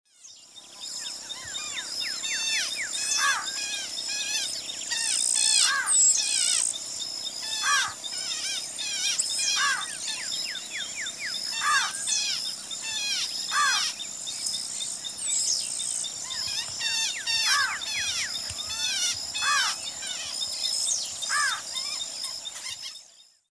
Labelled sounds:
Barred Antshrike (Thamnophilus doliatus)
- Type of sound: call
- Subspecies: radiatus
- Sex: female
- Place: Madre de Dios: ca.13 km SW of Puerto Maldonado, Peru
- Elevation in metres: 200
- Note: Moore et al. 2013: Bird Sounds of Ecuador DVD 2 females in territorial dispute